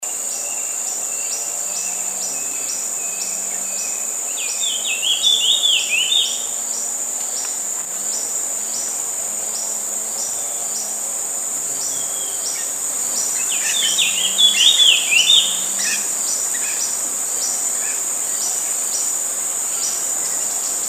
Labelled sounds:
Cream-throated White-eye (Zosterops atriceps)
- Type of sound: song
- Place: Weda, Central Halmahera, North Maluku, Indonesia
- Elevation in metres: 40
- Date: 2016-10-08 09:30